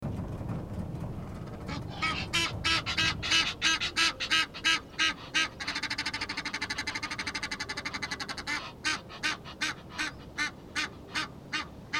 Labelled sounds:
Egyptian Goose (Alopochen aegyptiaca)
- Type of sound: song
- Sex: female, male
- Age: adult
- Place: Sheyakhah Oula, Aswan 1, Aswan Governorate, Egypt
- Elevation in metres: 90
- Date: 2022-01-20 06:30